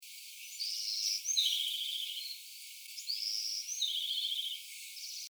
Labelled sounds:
Bewick's Wren (Thryomanes bewickii)
- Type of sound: song
- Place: El Diamante, Arteaga, Coahuila de Zaragoza, Mexico
- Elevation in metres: 2200
- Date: 2021-06-27 10:38